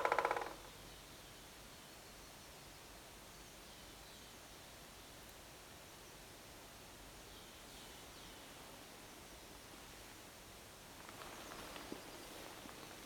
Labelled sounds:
Eurasian Three-toed Woodpecker (Picoides tridactylus)
- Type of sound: drumming